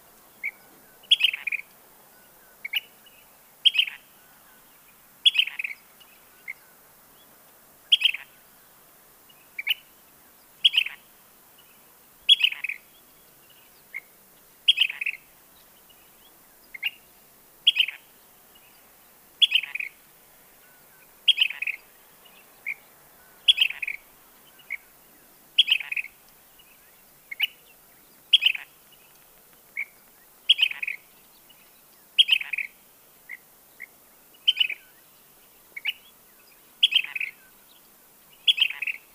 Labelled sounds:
Ash-throated Flycatcher (Myiarchus cinerascens)
- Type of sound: dawn song